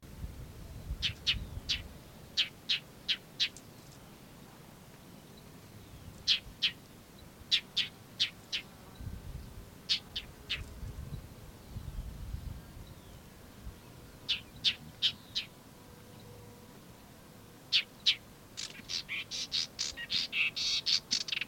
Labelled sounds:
Apolinar's Wren (Cistothorus apolinari)
- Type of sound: call, duet
- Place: Cundinamarca, Bogotá D.C., Parque La Florida, Colombia
- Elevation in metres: 2600
- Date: 1991-04-17